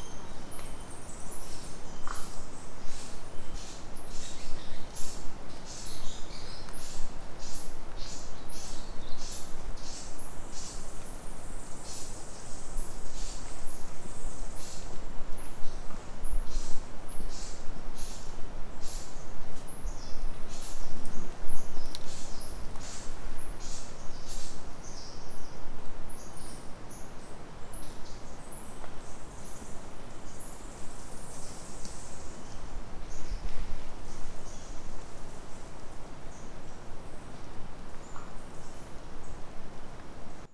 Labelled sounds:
Crested Ant Tanager (Habia cristata)
- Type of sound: song